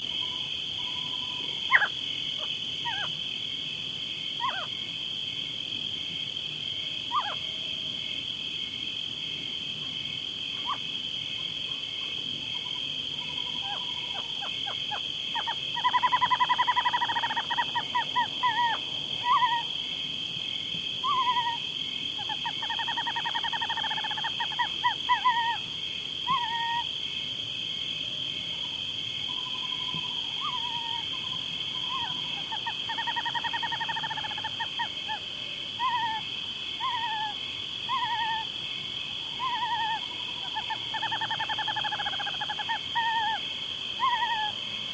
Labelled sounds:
Western Screech Owl (Megascops kennicottii)
- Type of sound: alarm call, call
- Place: Little Dalton Canyon, Angeles National Forest, Los Angeles County, California, United States
- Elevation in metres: 400
- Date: 2014-09-01 20:46
- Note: Alarm barks and bouncing ball calls from two western screech owls in response to playback. Habitat: north-south canyon with coast live oak, California sycamore, California bay, Mexican elderberry, eucalyptus, pine, and chaparral. Equipment: Olympus LS-10 with a Sennheiser ME62 microphone and a Telinga 22 inch dish. Modifications to the file: cropped